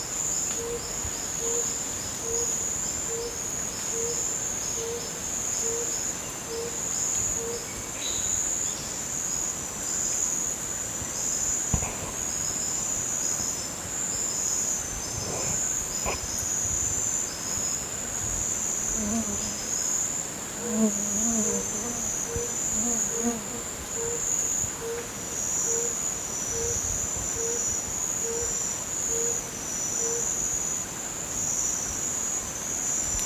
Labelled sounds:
Hairy-breasted Barbet (Tricholaema hirsuta)
- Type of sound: call
- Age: adult
- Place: Djomo, Bayanga, Sangha-Mbare, Central African Republic
- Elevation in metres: 380
- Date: 2021-03-14 10:00